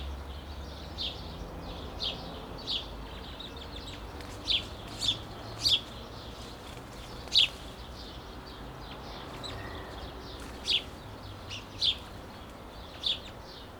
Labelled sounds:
House Sparrow (Passer domesticus)